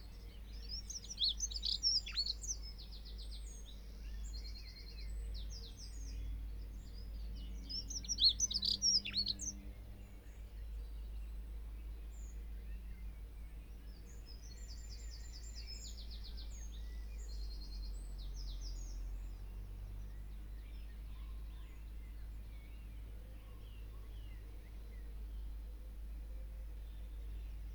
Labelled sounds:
Dunnock (Prunella modularis)
- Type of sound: song